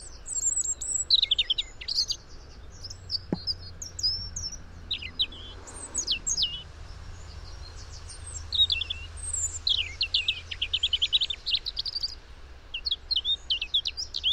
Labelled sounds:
European Robin (Erithacus rubecula)
- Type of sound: song
- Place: Les Arcades, Nort-sur-Erdre, Loire-Atlantique, Pays de la Loire, France
- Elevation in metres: 20
- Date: 2016-01-08 10:00
- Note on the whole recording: wildtronics, with mimicry of Sylvia atricapilla